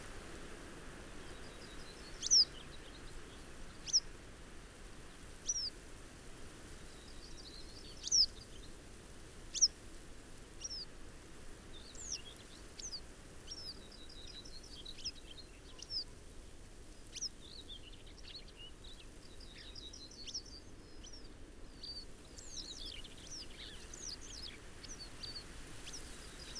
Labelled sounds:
Western Yellow Wagtail (Motacilla flava)
- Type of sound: call, flight call, song
- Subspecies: flavissima
- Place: Ryedale District, (near Helperthorpe), North Yorkshire, England, United Kingdom
- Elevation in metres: 80
- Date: 2019-05-08 06:02